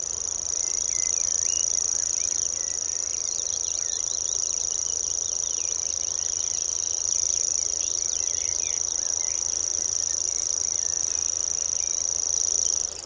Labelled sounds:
Common Grasshopper Warbler (Locustella naevia)
- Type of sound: song
- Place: De Biesbosch (near Dordrecht), Dordrecht, South Holland, Netherlands
- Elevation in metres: 1
- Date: 2014-05-31 05:30
- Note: Singing male in Crataegus laevigata near nest